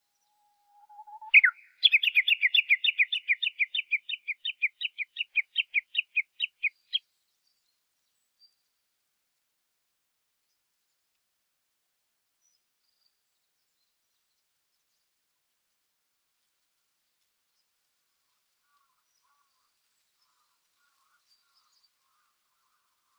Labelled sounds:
Japanese Bush Warbler (Horornis diphone)
- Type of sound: song
- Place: Erimo-chō, Hokkaidō, Japan
- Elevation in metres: 30
- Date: 2015-07-04 10:00